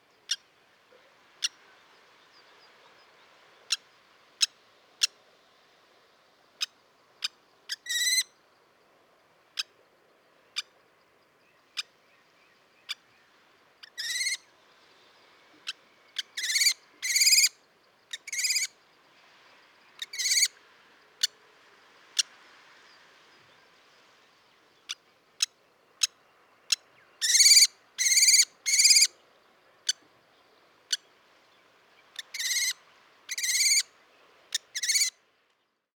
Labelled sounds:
Malagasy Kestrel (Falco newtoni)
- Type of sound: call